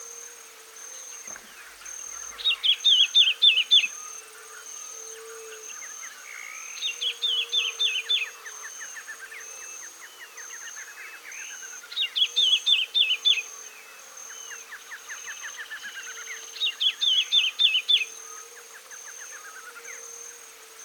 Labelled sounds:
Grey-eyed Greenlet (Hylophilus amaurocephalus)
- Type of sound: song
- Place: San Ramon (near San Ramón), Mamore, Beni Department, Bolivia
- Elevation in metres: 140
- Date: 2022-01-23 06:59